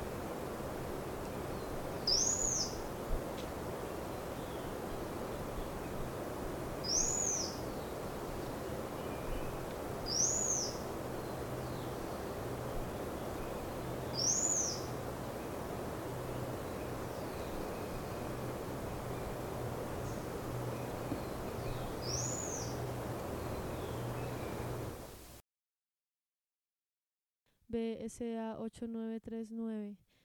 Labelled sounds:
Slaty-backed Chat-Tyrant (Ochthoeca cinnamomeiventris)